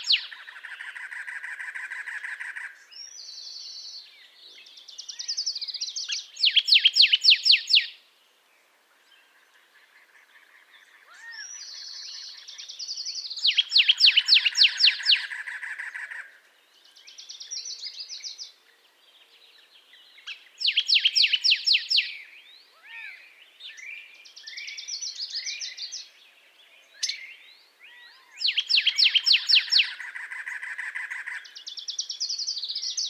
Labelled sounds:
Canyon Towhee (Melozone fusca)
- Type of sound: song